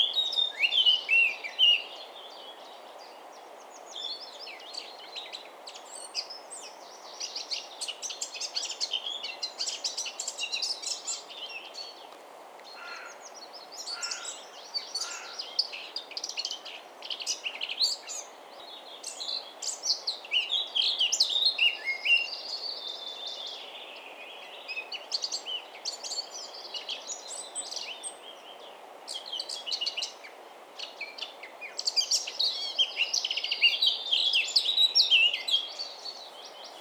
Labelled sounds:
Eurasian Blackcap (Sylvia atricapilla)
- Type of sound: song